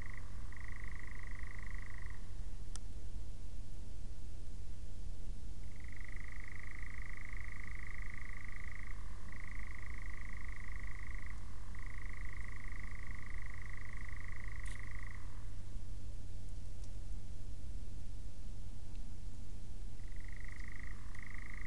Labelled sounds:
European Nightjar (Caprimulgus europaeus)
- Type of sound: song